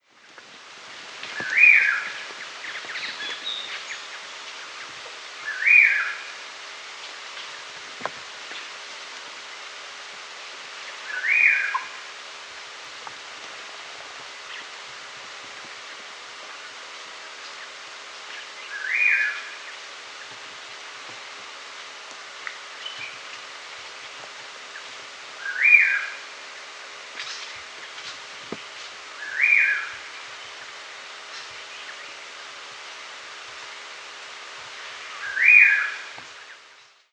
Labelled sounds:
Assam Laughingthrush (Trochalopteron chrysopterum)
- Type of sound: subsong
- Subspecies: woodi
- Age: adult
- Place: Gaoligongshan National Nature Reserve, China
- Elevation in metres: 1800
- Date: 2019-12-30 10:30